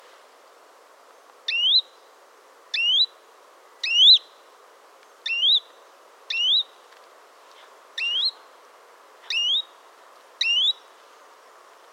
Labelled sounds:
Western Bonelli's Warbler (Phylloscopus bonelli)
- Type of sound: call
- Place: Baix Empordà (near L'Escala), Girona, Catalonia, Spain
- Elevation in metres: 60
- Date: 2022-05-03 16:00